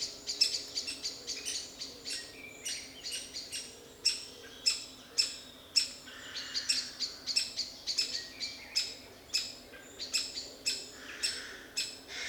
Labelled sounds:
Great Spotted Woodpecker (Dendrocopos major)